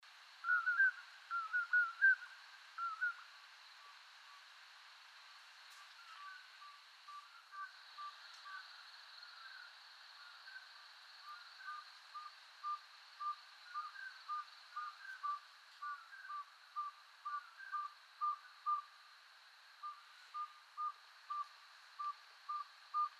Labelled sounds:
Northern Saw-whet Owl (Aegolius acadicus)
- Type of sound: song
- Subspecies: acadicus
- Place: Kingston Canyon, Toiyabe Range, Nevada, United States
- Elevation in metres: 2100
- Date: 2018-06-05 20:52